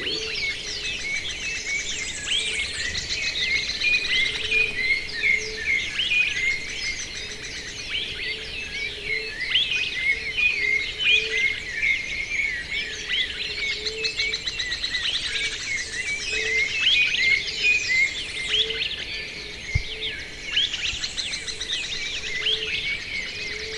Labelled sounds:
Streaked Flycatcher (Myiodynastes maculatus)
- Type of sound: dawn song